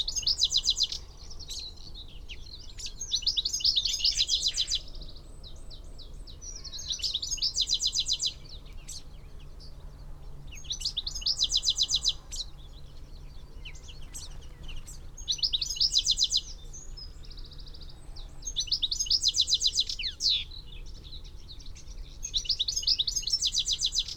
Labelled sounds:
European Goldfinch (Carduelis carduelis)